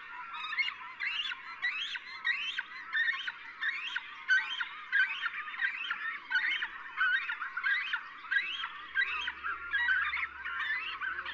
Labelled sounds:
Great Cormorant (Phalacrocorax carbo)